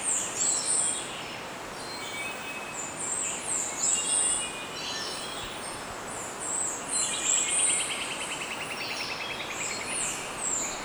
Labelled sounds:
Black-banded Woodcreeper (Dendrocolaptes picumnus)
- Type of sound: song